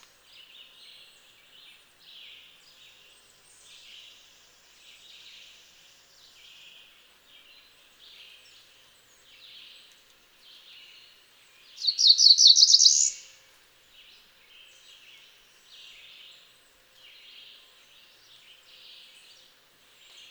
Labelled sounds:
Cerulean Warbler (Setophaga cerulea)
- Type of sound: song